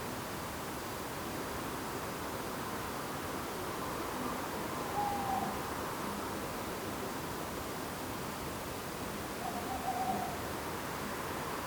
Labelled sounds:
Tawny Owl (Strix aluco)
- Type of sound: song